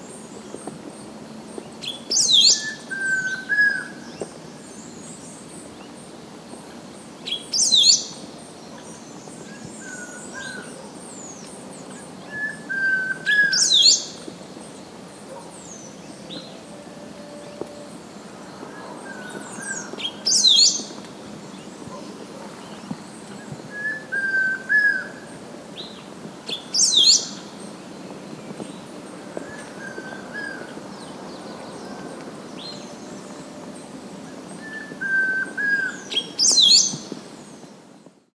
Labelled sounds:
Black-cowled Saltator (Saltator nigriceps)
- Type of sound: song